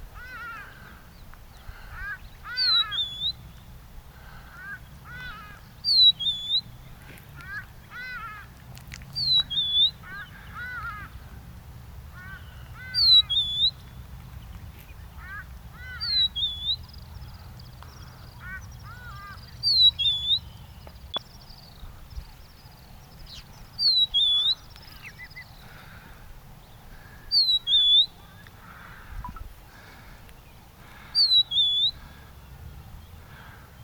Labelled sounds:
Rufous-naped Lark (Mirafra africana)
- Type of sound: call